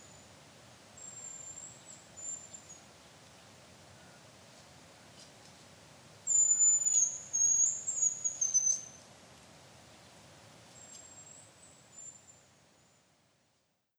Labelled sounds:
Hazel Grouse (Tetrastes bonasia)
- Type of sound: song